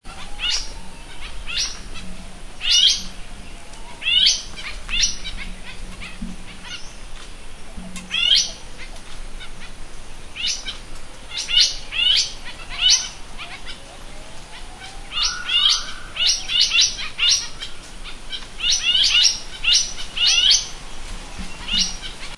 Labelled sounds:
Olive Bulbul (Iole viridescens)
- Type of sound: song
- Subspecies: cinnamomeoventris
- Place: Kaeng Krachan National Park, Km 30-32 past Panoenthung Campsite, Phetchaburi, Thailand
- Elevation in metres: 900
- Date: 2018-01-13 10:00